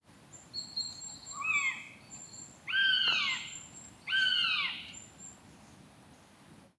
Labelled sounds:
Northern Goshawk (Accipiter gentilis)
- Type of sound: call
- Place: Kreisfreie Stadt Frankfurt am Main (near Frankfurt), Darmstadt, Hessen, Germany
- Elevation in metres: 140
- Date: 2022-10-16 09:30